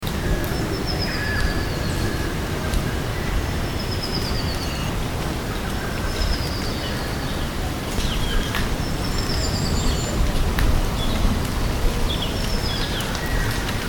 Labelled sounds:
Little Pied Flycatcher (Ficedula westermanni)
- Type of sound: song
- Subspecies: hasselti
- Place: Bali Botanical Gardens, Candikuning, Bali, Indonesia
- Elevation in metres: 1300
- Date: 2015-09-28 09:00
- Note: open area of dense forest ; repeated sequence of descending notes ; some intervals shortened, sound amplified